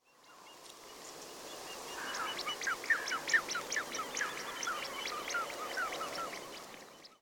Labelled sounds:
Common Shelduck (Tadorna tadorna)
- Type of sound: alarm call
- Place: Arrondissement des Sables-d'Olonne (near Beauvoir-sur-Mer), Vendée, Pays de la Loire, France
- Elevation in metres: 0
- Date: 2021-04-07 19:21